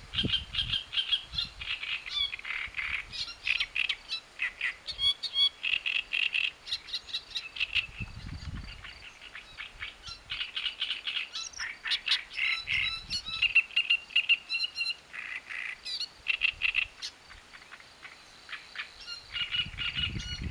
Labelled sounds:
Great Reed Warbler (Acrocephalus arundinaceus)
- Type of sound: song